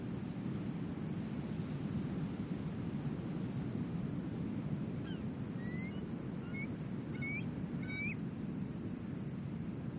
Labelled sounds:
Bald Eagle (Haliaeetus leucocephalus)
- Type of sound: call
- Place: Katmai Bay, Alaska, United States
- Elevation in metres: 1
- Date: 2016-08-06